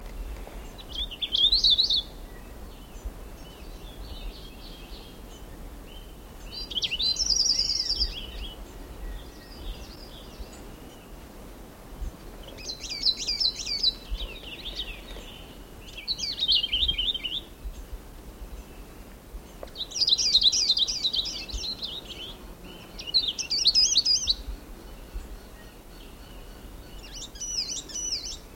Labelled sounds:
Lompobattang Leaf Warbler (Phylloscopus sarasinorum)
- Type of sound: song
- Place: Sulawesi; Lore Lindu NP, above Anaso, Indonesia
- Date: 2000-04-04
- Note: Previously published on AVoCet as AV5432. Certainty: 100%. ID determined by: not specifically indicated; recordist normally sees birds recorded and indicates if any question; matches AV cuts. GPS: Xeno-canto